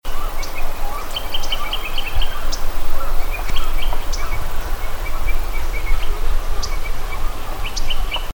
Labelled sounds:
Audubon's Warbler (Setophaga auduboni)
- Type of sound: call
- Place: Rocky Point Bird Observatory, Metchosin, Vancouver Island, BC, Canada
- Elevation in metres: 10
- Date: 2012-09-03 09:03
- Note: Deer hoof sounds, TUVU wingbeats near end Recorded on a Marantz PMD661 recorder using a Sennheiser ME66 microphone